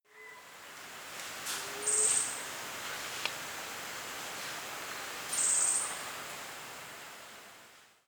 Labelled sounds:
Yellow-breasted Flowerpecker (Prionochilus maculatus)
- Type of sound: call
- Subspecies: septentrionalis
- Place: Khlong Suan, Khlong Saeng Wildlife Sanctuary, Suratthani Province, Thailand
- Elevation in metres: 110
- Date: 2016-02-23 09:40
- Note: Response to playback of White-bellied Erpornis